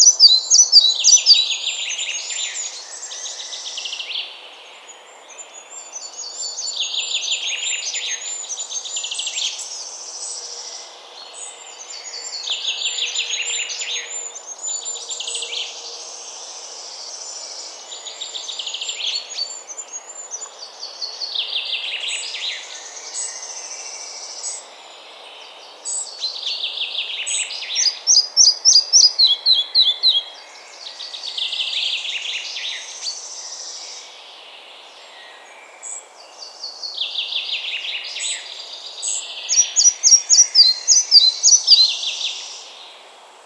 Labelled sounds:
Red-breasted Flycatcher (Ficedula parva)
- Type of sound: song